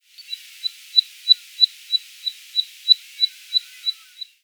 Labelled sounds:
Neddicky (Cisticola fulvicapilla)
- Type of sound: call
- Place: Port Elizabeth, Port Elizabeth, Eastern Cape, South Africa
- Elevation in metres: 10
- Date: 2019-09-26 09:00